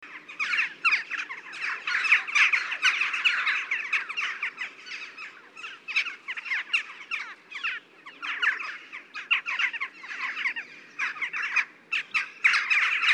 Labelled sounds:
Western Jackdaw (Coloeus monedula)
- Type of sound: call
- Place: Tajo - Salor (near Monroy), Cáceres, Extremadura, Spain
- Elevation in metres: 380
- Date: 1995-06-29